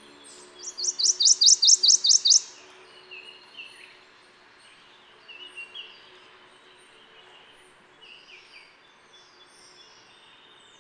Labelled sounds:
Prothonotary Warbler (Protonotaria citrea)